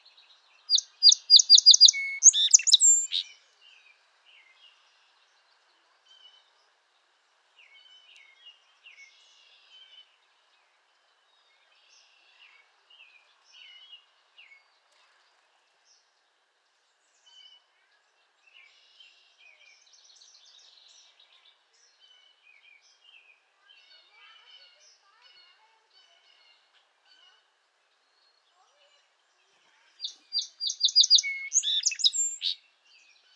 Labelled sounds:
Song Sparrow (Melospiza melodia)
- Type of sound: song
- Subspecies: melodia
- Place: Tawas Point State Park (near East Tawas), Iosco County, Michigan, United States
- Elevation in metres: 180
- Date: 2023-05-18 10:53